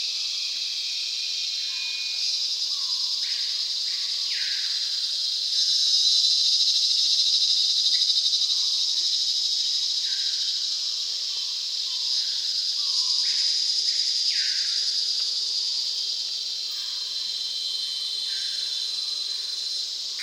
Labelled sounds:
Snethlage's Tody-Tyrant (Hemitriccus minor)
- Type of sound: song